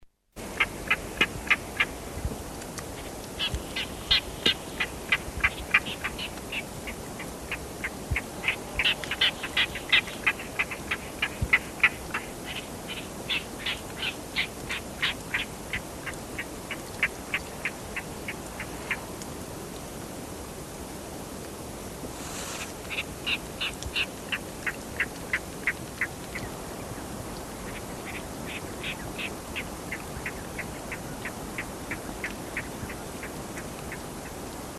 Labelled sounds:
Wood Snipe (Gallinago nemoricola)
- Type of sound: song
- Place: Balang Shan Road, Wolong, Sichuan, China
- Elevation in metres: 3500
- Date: 2005-05-25 05:00